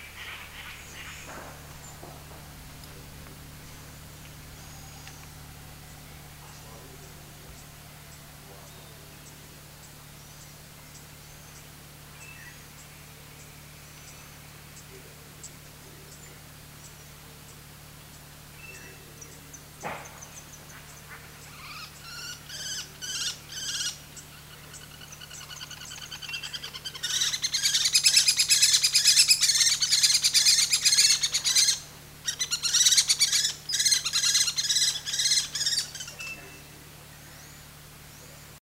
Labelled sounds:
Malagasy Kestrel (Falco newtoni)
- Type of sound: call